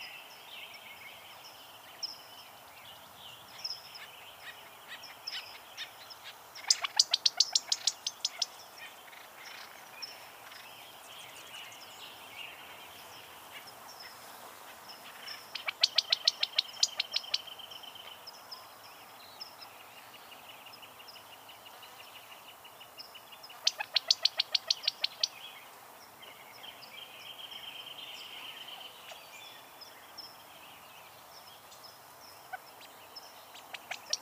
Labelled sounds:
California Quail (Callipepla californica)
- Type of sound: call